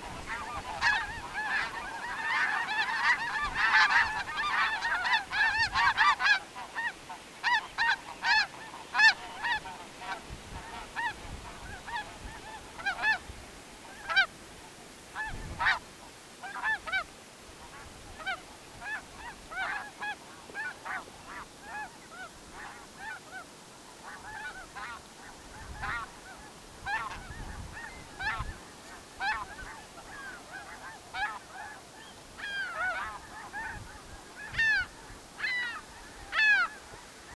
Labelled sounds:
Snow Goose (Anser caerulescens)
- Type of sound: call